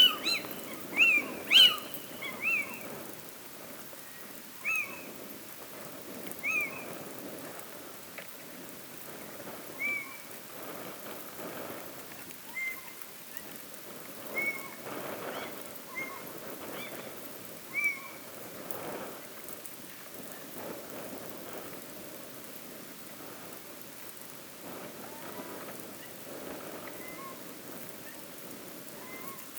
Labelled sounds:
Little Owl (Athene noctua)